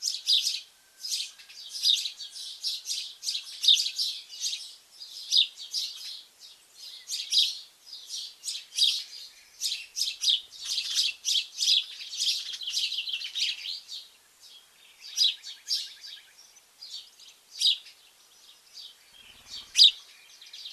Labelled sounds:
House Sparrow (Passer domesticus)